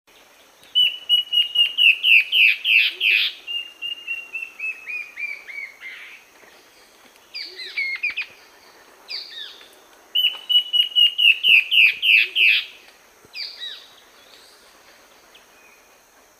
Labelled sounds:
Imeri Warbling Antbird (Hypocnemis flavescens)
- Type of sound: song
- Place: Junglaven Lodge, Amazonas, Venezuela
- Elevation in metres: 120
- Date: 2009-03-09